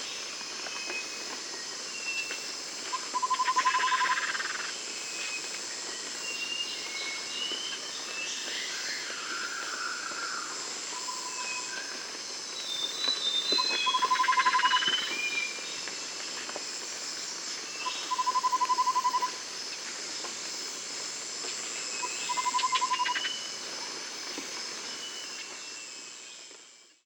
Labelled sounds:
Grey-hooded Babbler (Cyanoderma bicolor)